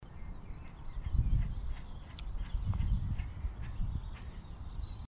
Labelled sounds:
Great Crested Grebe (Podiceps cristatus)
- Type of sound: song
- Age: adult
- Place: Thorpe Park, o/s Thorpe Park (near Chertsey), Surrey, England, United Kingdom
- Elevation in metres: 20
- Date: 2009-04-12 08:00
- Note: a displaying adult